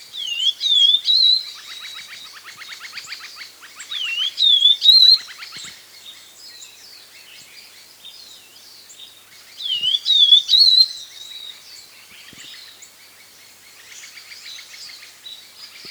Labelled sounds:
Bar-throated Minla (Actinodura strigula)
- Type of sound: song